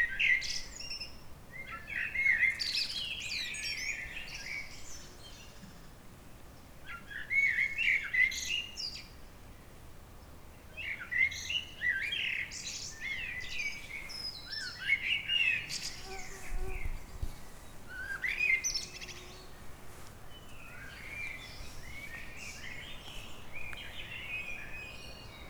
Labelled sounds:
Common Blackbird (Turdus merula)
- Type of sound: song